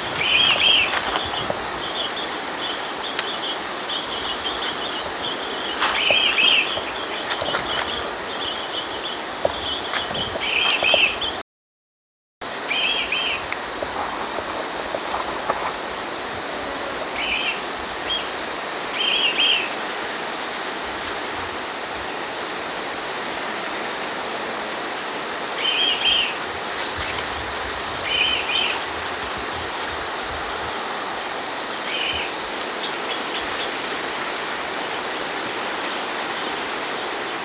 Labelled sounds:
Bar-bellied Cuckooshrike (Coracina striata)
- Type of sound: call